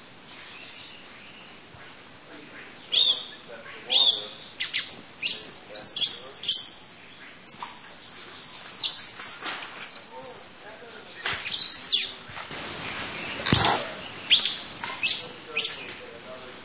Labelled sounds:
Yellow-legged Thrush (Turdus flavipes)
- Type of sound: song
- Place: Boraceia Biological Station, SP state, Brazil
- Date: 1997-09-06